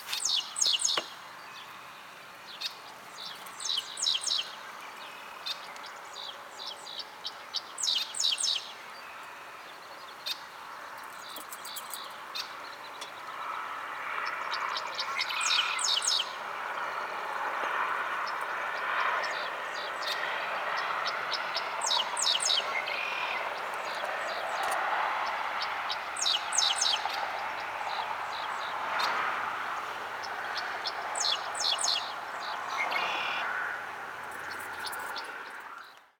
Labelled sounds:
Dickcissel (Spiza americana)
- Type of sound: song
- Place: Ute & 75th, Boulder Cty, Colorado, United States
- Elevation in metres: 1600
- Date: 2020-07-04 05:23